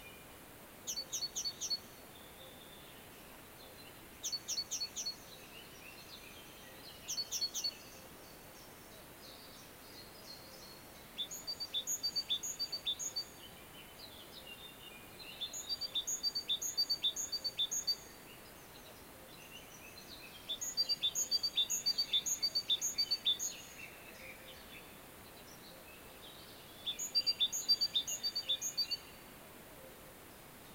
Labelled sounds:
Great Tit (Parus major)
- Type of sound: song
- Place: Dubrava, Brescki rajon, Brest Region, Belarus
- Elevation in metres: 160
- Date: 2021-06-19 05:49